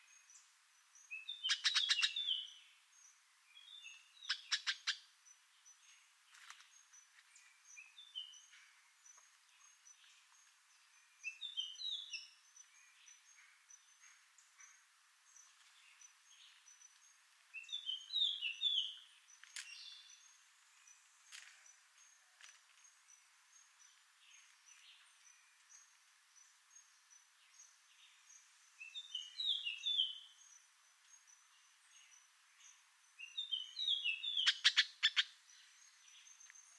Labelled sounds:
Jamaican Blackbird (Nesopsar nigerrimus)
- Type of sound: call
- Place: Ecclesdown Rd, Jamaica
- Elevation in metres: 300
- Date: 2016-03-10 14:00